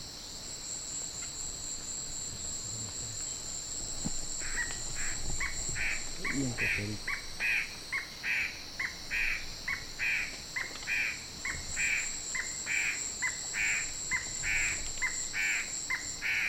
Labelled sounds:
Grey Antbird (Cercomacra cinerascens)